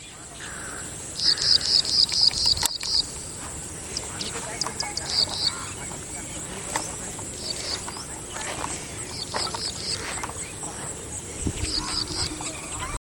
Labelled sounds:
Plain Prinia (Prinia inornata)
- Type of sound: call
- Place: Durgapur, Bardhaman, West Bengal, India
- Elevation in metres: 90
- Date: 2013-09-12 6:30